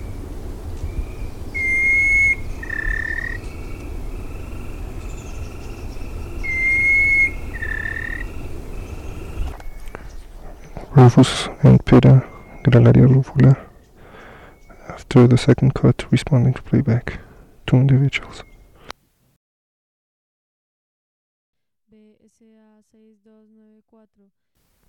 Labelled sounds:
Muisca Antpitta (Grallaria rufula)